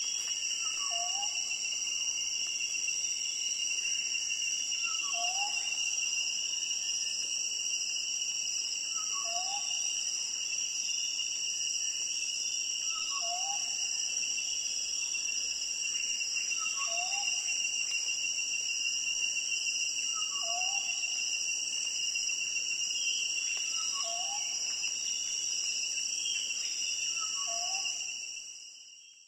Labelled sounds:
Western Oriole (Oriolus brachyrynchus)
- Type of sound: song
- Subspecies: brachyrynchus
- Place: Parc National de la Forêt de Taï, Ivory Coast
- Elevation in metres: 130
- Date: 2018-04-16 06:45